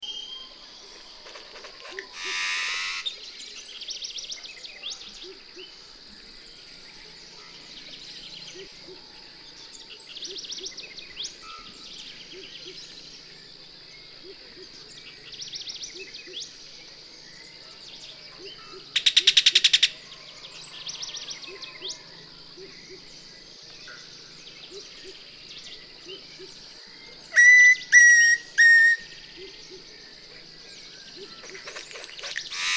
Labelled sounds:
Great-tailed Grackle (Quiscalus mexicanus)
- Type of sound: song
- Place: Puntarenas, Costa Rica
- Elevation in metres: 1400
- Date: 2013-05-29 05:30